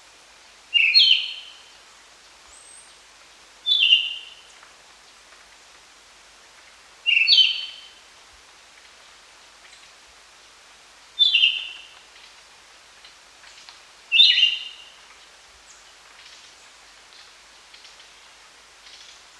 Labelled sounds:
Andean Solitaire (Myadestes ralloides)
- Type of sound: song